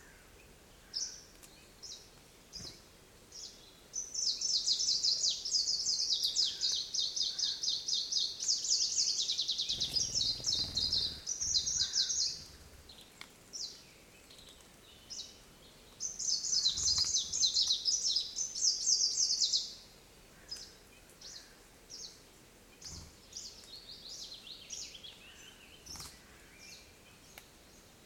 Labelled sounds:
Greenish Warbler (Phylloscopus trochiloides)
- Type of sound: song